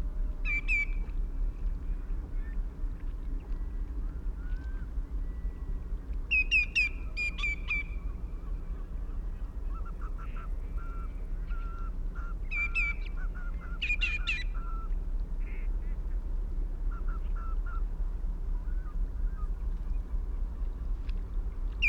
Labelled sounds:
Common Greenshank (Tringa nebularia)
- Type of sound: call